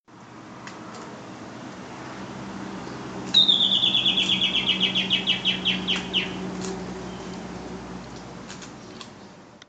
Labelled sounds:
White-bellied Antbird (Myrmeciza longipes)
- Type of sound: song
- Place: Dindal, Cundinamarca, Colombia
- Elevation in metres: 600
- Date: 2015-08-04 09:00